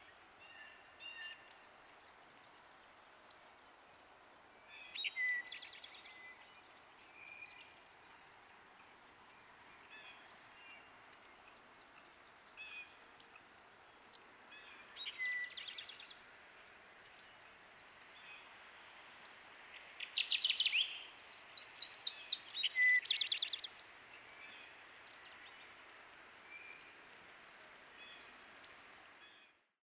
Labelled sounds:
Nashville Warbler (Leiothlypis ruficapilla)